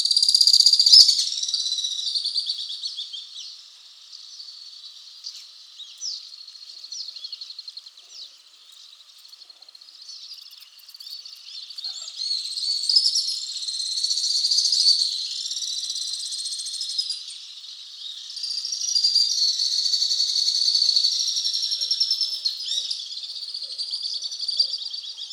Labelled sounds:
Alpine Swift (Tachymarptis melba)